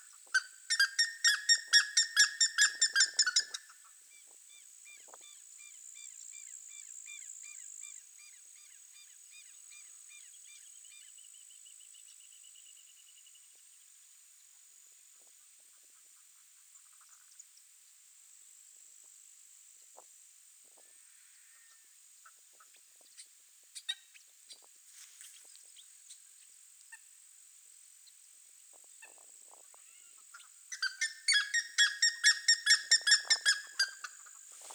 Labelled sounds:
Plumbeous Ibis (Theristicus caerulescens)
- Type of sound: call